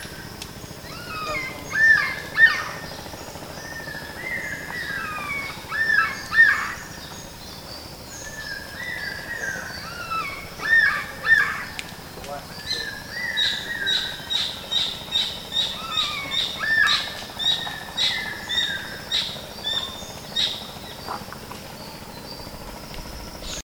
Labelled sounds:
Stork-billed Kingfisher (Pelargopsis capensis)
- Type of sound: call